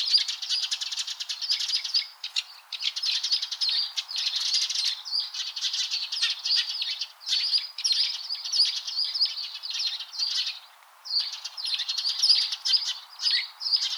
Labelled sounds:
Eurasian Tree Sparrow (Passer montanus)
- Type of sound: call